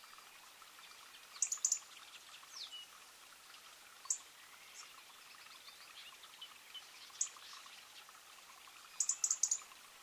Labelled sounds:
European Robin (Erithacus rubecula)
- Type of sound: call